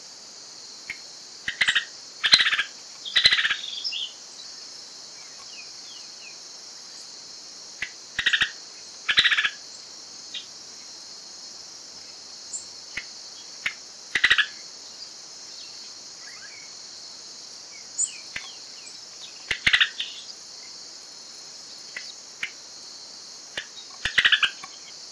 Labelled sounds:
Rusty-fronted Tody-Flycatcher (Poecilotriccus latirostris)
- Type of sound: song
- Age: adult
- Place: Santa Rita do Novo Destino, Goiás, Chácara Jayrson, Brazil
- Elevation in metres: 500
- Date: 2020-06-21 9:06